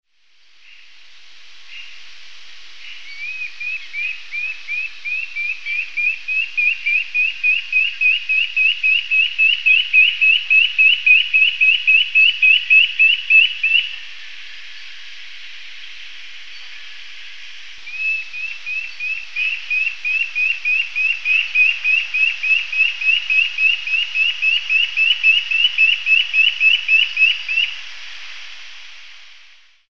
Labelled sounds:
Buff-bellied Puffbird (Notharchus swainsoni)
- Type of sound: song
- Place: PN Iguazu, Yacaratia, Misiones, Argentina
- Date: 1995-03-22